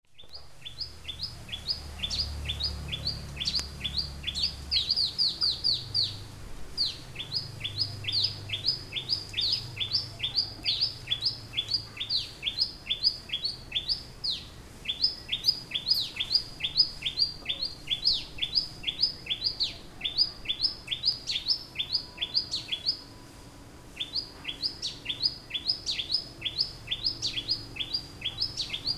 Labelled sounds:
Common Tailorbird (Orthotomus sutorius)
- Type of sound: song
- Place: Chiang Mai, Mueang Chiang Mai District, Chiang Mai, Thailand
- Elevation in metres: 320
- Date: 2008-10-14 11:24